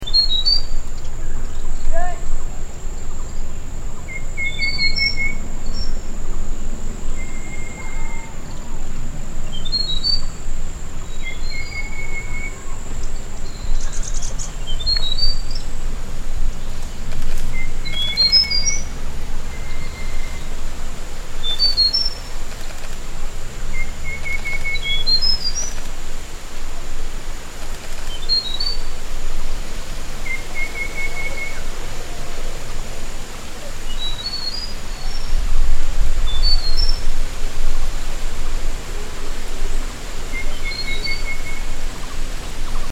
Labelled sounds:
Yellow-bellied Warbler (Abroscopus superciliaris)
- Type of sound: song
- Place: India Tea estate near Kaziranga National Park, India
- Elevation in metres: 100
- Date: 2011-04-11 09:00